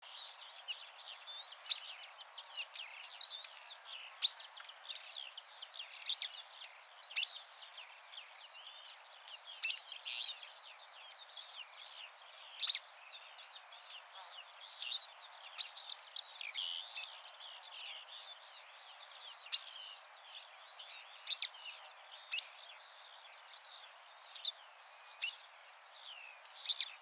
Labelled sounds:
Western Yellow Wagtail (Motacilla flava)
- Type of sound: call
- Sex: male
- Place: Gmina Opinogóra Górna, Ciechanów County, Masovian Voivodeship, Poland
- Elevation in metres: 120
- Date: 2013-05-07 09:00